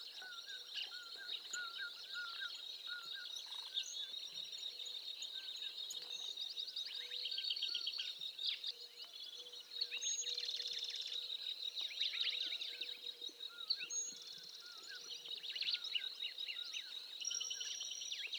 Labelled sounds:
Common Poorwill (Phalaenoptilus nuttallii)